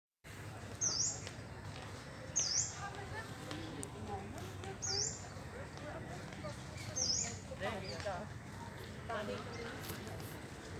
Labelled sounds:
Yellow-browed Warbler (Phylloscopus inornatus)
- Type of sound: call
- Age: adult
- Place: Rabindra Sarobar, Kolkata, West Bengal, India
- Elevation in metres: 10
- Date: 2022-11-20 08:43
- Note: High up in tree-tops. A very healthy winter migrant population here in the park. Very common